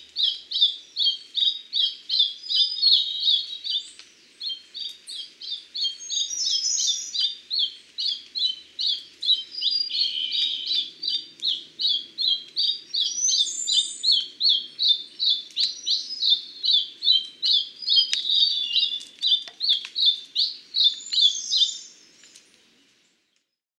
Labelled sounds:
Mountain Thrush (Turdus plebejus)
- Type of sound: song